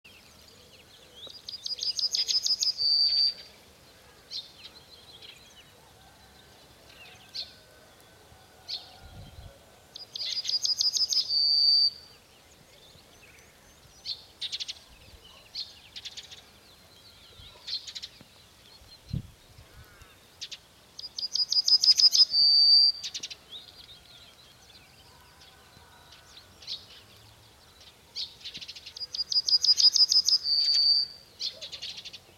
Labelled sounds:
Yellowhammer (Emberiza citrinella)
- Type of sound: song
- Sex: male
- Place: Neman, Nemanskiy rayon, Kaliningradskaya oblast', Russian Federation
- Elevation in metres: 30
- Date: 2016-04-20 07:00